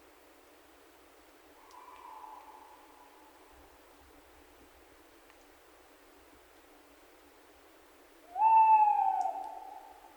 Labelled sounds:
Tawny Owl (Strix aluco)